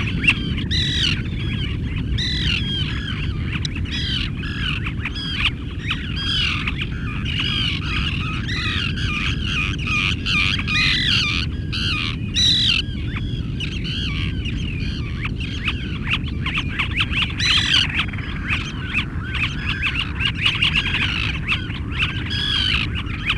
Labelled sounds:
Semipalmated Plover (Charadrius semipalmatus)
- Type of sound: call